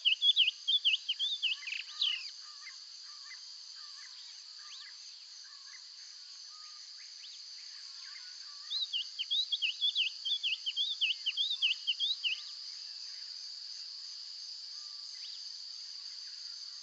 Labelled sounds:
Plumbeous Seedeater (Sporophila plumbea)